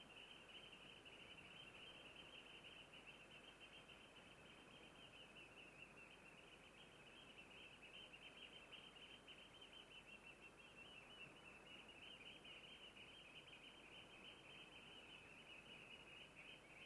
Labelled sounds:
Eurasian Oystercatcher (Haematopus ostralegus)
- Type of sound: call